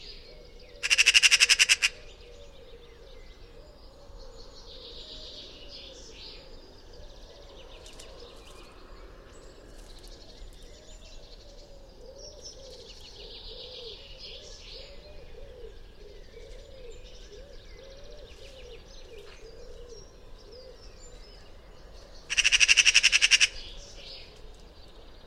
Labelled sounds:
Eurasian Magpie (Pica pica)
- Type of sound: call